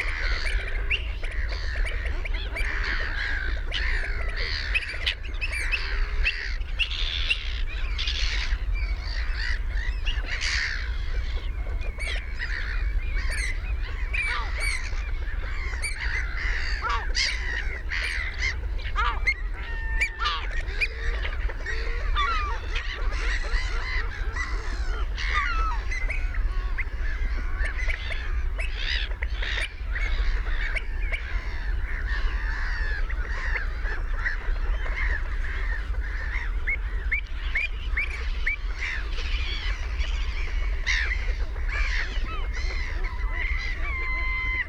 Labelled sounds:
Black-headed Gull (Chroicocephalus ridibundus)